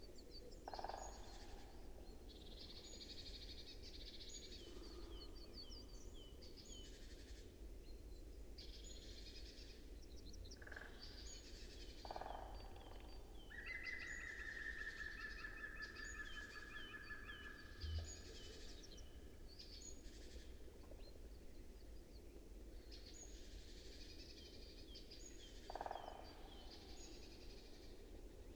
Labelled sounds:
Great Spotted Woodpecker (Dendrocopos major)
- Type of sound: drumming
- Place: Rörsby, Uppsala, Uppsala län, Sweden
- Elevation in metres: 30
- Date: 2022-03-06 06:15
- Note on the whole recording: Drum circle. Woodpecker nearby from 04:23